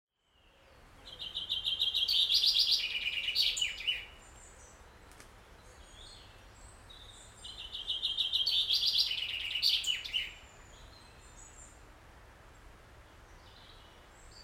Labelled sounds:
Common Chaffinch (Fringilla coelebs)
- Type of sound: song
- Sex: male
- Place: Ireland, Kingscourt, County Cavan
- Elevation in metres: 60
- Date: 2021-06-07 13:30
- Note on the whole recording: - Common Chaffinch Song - Recorded at Dún A Rí Forest Park